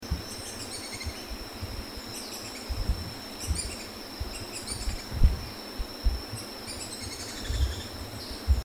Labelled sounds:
Red-stained Woodpecker (Veniliornis affinis)
- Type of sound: song
- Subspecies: affinis
- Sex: female, male
- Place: Estação Veracruz, Porto Seguro, BA, Brazil
- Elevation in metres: 70
- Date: 2011-11-02 06:30
- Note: FNJV 30010 - Casa da Floresta